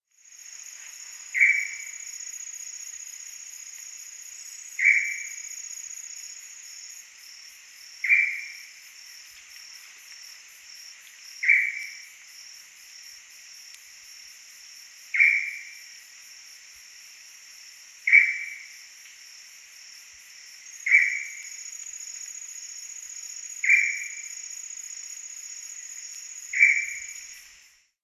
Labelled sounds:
Black-faced Antthrush (Formicarius analis)
- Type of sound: ID certainty 100%. (Archiv. tape 546 side A track 6 seq. A)